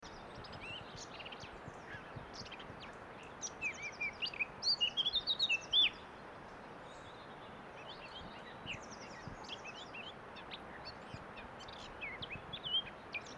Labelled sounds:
Eurasian Blackcap (Sylvia atricapilla)
- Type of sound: song
- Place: Sierra de Béjar (near Candelario), Salamanca, Castilla y León, Spain
- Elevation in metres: 1240
- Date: 2022-03-31 11:30